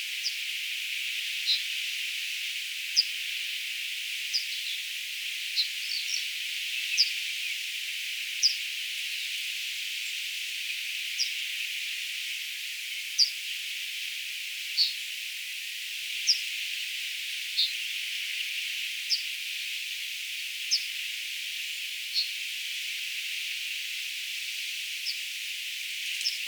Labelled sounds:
Yellowhammer (Emberiza citrinella)
- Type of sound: call